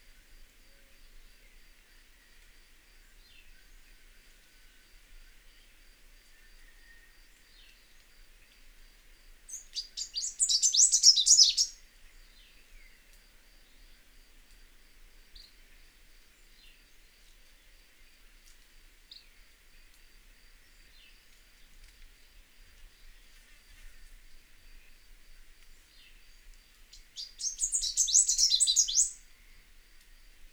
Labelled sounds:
Chestnut-capped Warbler (Basileuterus delattrii)
- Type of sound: song